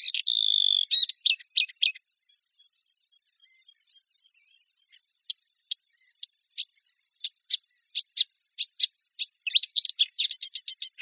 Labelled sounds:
Marsh Warbler (Acrocephalus palustris)
- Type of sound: song